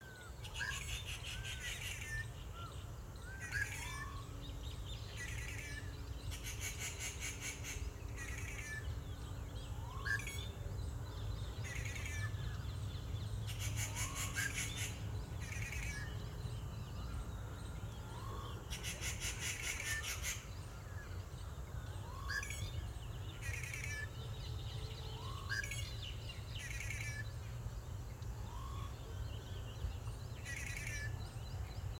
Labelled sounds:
Rufous Treepie (Dendrocitta vagabunda)
- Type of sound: call, song
- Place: Bareilly, Bareilly, Uttar Pradesh, India
- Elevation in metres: 180
- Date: 2018-04-18 06:30